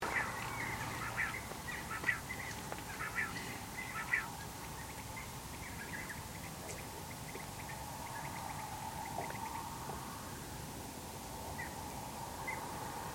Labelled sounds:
Common Quail (Coturnix coturnix)
- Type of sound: song
- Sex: female, male
- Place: Ängsgården, Trögden, Uppland, Sweden
- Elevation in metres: 0
- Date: 2018-06-23 23:17
- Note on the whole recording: SNR 40dB(ISO/ITU) (male). SNR 23dB(ISO/ITU) (female)